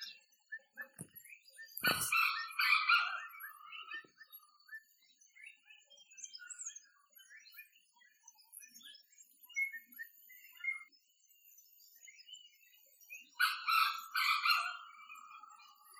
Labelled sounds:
Grey Junglefowl (Gallus sonneratii)
- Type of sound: song
- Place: Malabar WLS, Kakkayam, Kozhikode, Kerala, India
- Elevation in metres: 750
- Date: 2019-03-20 06:30